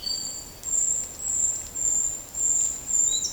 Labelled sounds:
Eurasian Treecreeper (Certhia familiaris)
- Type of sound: call
- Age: adult
- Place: Meissen (near Moritzburg), Saxony, Germany
- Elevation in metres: 180
- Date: 2022-01-23 10:18